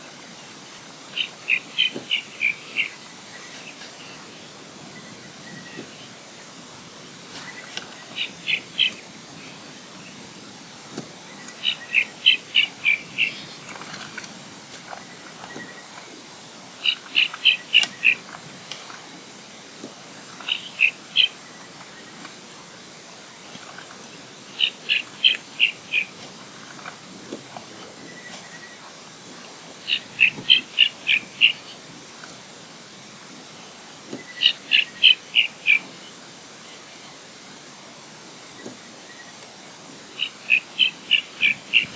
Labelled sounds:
Karoo Chat (Emarginata schlegelii)
- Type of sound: call
- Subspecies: pollux
- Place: Groblershoop, Benede Oranje, Northern Cape, South Africa
- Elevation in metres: 850
- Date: 2014-09-19 18:15